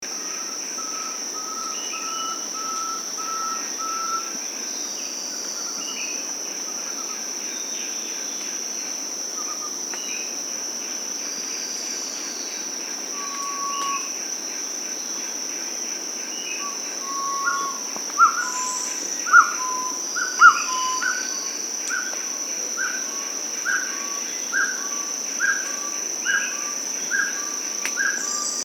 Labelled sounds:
White-cheeked Partridge (Arborophila atrogularis)
- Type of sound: call
- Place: Digboi Oilfields, Assam, India
- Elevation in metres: 180
- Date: 2013-04-05 09:25
- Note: Various calls